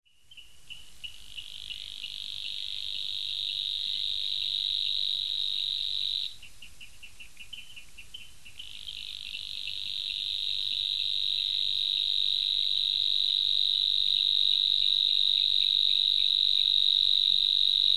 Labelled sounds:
Savi's Warbler (Locustella luscinioides)
- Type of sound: song
- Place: Engures ezers, Latvia
- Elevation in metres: 0
- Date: 2017-05-23 23:36
- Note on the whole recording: Deafening. Recorded from webcam Bittern (Lielais dumpis), Lake Engure, Latvia